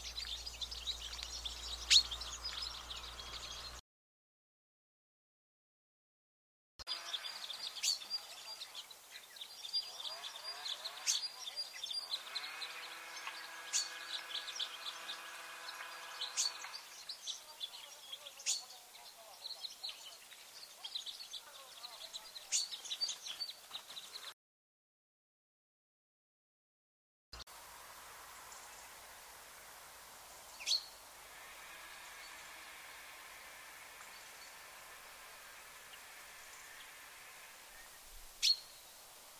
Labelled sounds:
Common Chaffinch (Fringilla coelebs)
- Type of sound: call